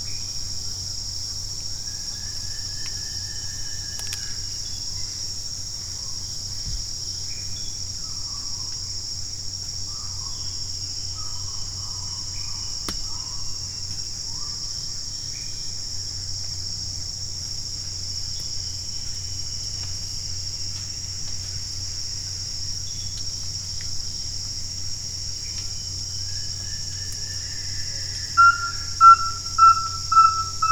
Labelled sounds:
Rusty-belted Tapaculo (Liosceles thoracicus)
- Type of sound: song